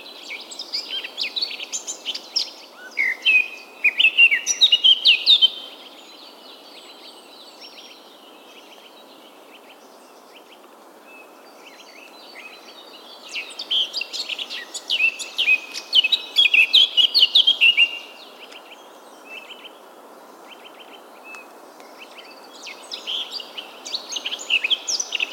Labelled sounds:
Eurasian Blackcap (Sylvia atricapilla)
- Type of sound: song